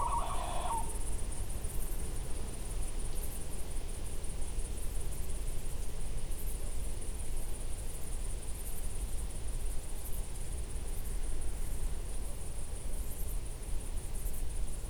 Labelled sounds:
Tawny Owl (Strix aluco)